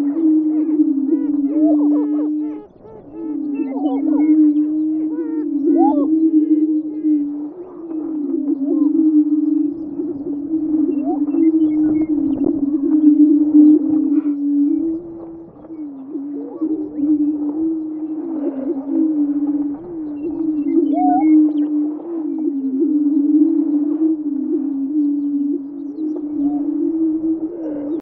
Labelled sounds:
Greater Prairie Chicken (Tympanuchus cupido)